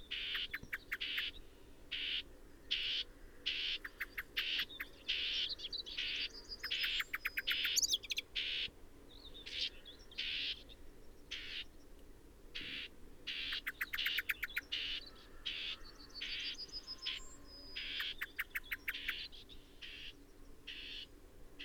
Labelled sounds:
Common Blackbird (Turdus merula)